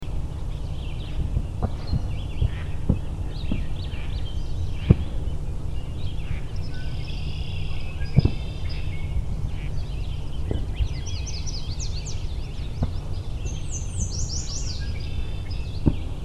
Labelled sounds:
Mallard (Anas platyrhynchos)
- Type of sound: call
- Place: Wood Buffalo (near Fort McMurray), Division No. 16, Alberta, Canada
- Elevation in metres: 260
- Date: 2013-06-23 06:30